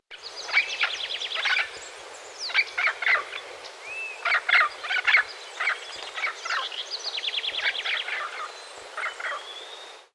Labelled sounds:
Scaly-naped Amazon (Amazona mercenarius)
- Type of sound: call
- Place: Villa Rica-Oxapampa road, Pasco, Peru
- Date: 2008-08-03 07:00
- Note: ID certainty 100%. (Archiv. tape 536 side A track 94 seq. A)